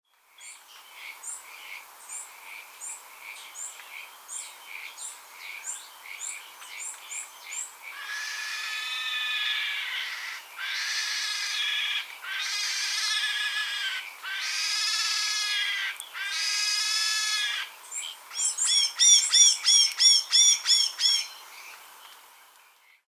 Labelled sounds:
Hooded Mountain Tanager (Buthraupis montana)
- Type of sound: begging call, song
- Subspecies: cucullata
- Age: adult, juvenile
- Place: Esmeraldas: Cayapachupa, Cordillera de Toisán, Cotacachi-Cayapas Ecological Reserve, Ecuador
- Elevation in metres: 3100